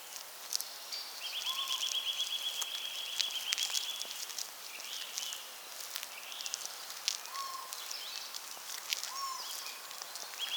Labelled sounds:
Eurasian Jay (Garrulus glandarius)
- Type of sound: call, imitation
- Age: adult
- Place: Poznań, Poznań, Greater Poland Voivodeship, Poland
- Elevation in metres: 80
- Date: 2023-04-10 07:30